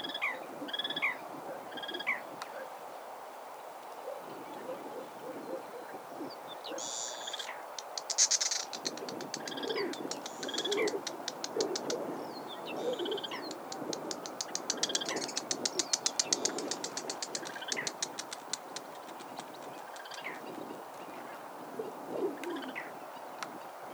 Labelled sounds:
Black Rail (Laterallus jamaicensis)
- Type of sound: song